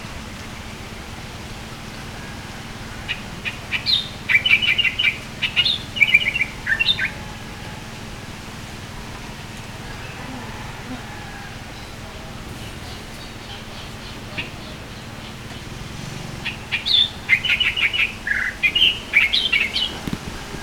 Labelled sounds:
Nauru Reed Warbler (Acrocephalus rehsei)
- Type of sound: song
- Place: Arenibek, Buada Lagoon, Nauru
- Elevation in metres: 10
- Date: 2017-02-24 13:00
- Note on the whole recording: Singing in predominant Cocos nucifera growing along inland lake. Interacting with two other of its species